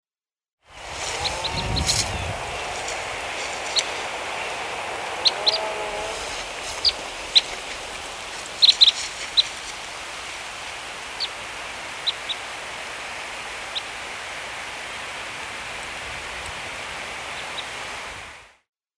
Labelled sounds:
Red Crossbill (Loxia curvirostra)
- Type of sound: call
- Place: Ipperwash Dunes NCC, Lambton County, Ontario, Canada
- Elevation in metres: 190
- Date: 2020-11-03 13:22
- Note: Mostly Type 10 but Type 3 calls 3 times, first time at 5.5 secs